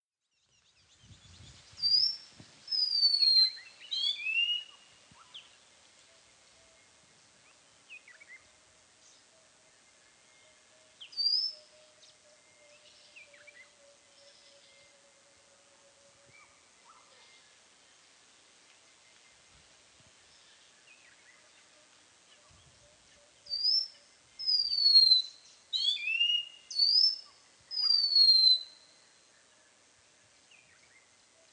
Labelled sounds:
Boulder Chat (Pinarornis plumosus)
- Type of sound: call, song
- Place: Maleme Dam, Matobo National Park, Matabeleland South Province, Zimbabwe
- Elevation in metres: 1300
- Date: 1999-12-16 07:30
- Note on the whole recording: A pair of birds (same individuals as in XC455249, but closer here) were vocalizing from an area of large boulders, among woodland / thicket at the base of a granite hill. Both birds were perched on rocks / boulders throughout, and moved around from boulder to boulder while singing and calling. Original recording analogue; converted to digital. Recording modified slightly, using high pass and low pass filtering